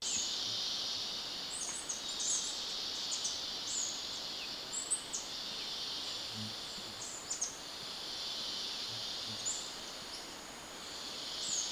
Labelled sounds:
Pale-vented Thrush (Turdus obsoletus)
- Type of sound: song
- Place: Chocó, Bahía Solano, PNN Ensenada de Utría, a ridge above Morro negro, Colombia
- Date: 1991-02-07